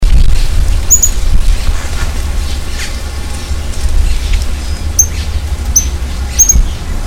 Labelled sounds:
Cattle Tyrant (Machetornis rixosa)
- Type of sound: song
- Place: Cabo de la Vela (Guajira), Colombia
- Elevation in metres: 50
- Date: 2005-07-26 08:00